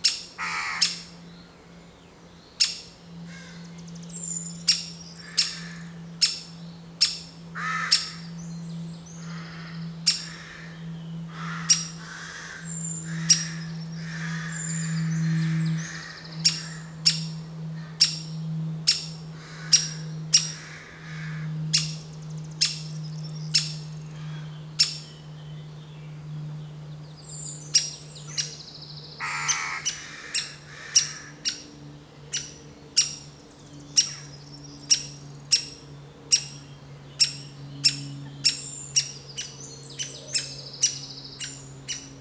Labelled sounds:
Great Spotted Woodpecker (Dendrocopos major)